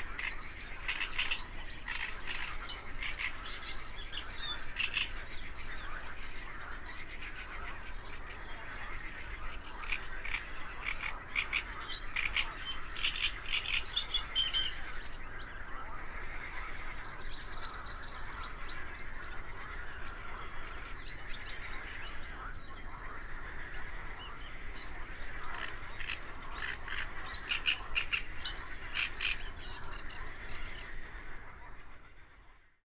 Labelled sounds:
Great Reed Warbler (Acrocephalus arundinaceus)
- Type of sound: song